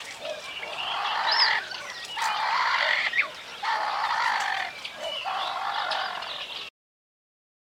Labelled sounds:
Swainson's Spurfowl (Pternistis swainsonii)
- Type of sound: call
- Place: Emthanjeni Local Municipality, Bo-Karoo, Northern Cape, South Africa
- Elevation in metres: 1300
- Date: 2020-10-19 06:00